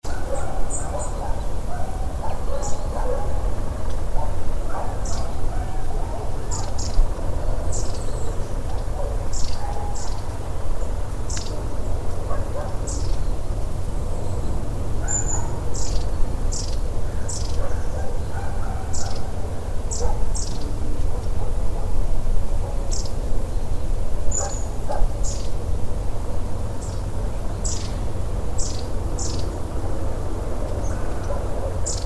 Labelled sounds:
Long-tailed Tit (Aegithalos caudatus)
- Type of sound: call
- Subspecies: italiae
- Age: adult
- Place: Casalalta, Provincia di Perugia, Umbria, Italy
- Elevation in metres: 300
- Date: 2020-01-01 11:00
- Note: There are some barking dogs from nearby houses as background sound